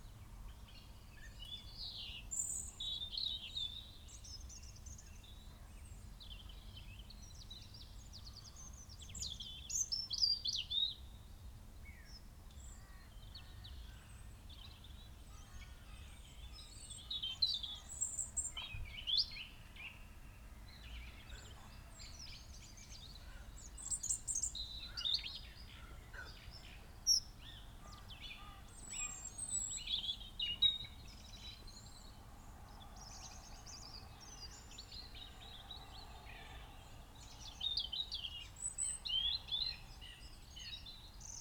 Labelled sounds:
European Robin (Erithacus rubecula)
- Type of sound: song